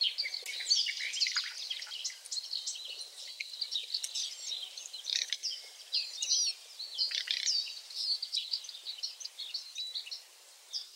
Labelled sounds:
Garganey (Spatula querquedula)
- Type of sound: call